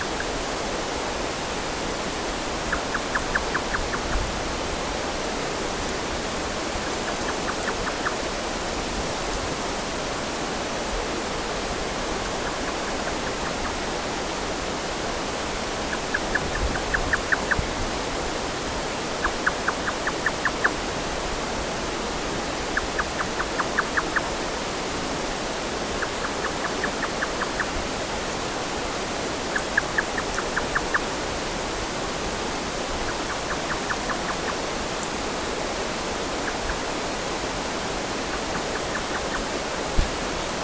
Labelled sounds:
Grey Nightjar (Caprimulgus jotaka)
- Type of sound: song